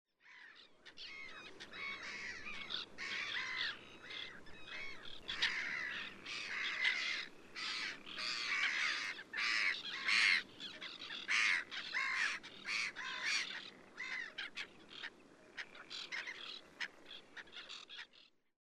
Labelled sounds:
Black-headed Gull (Chroicocephalus ridibundus)
- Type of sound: call
- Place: Lewsze Peatworks, Podlaskie Voivodeship, Poland
- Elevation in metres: 140
- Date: 2017-05-28 16:00
- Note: habitat: wetland, peat mine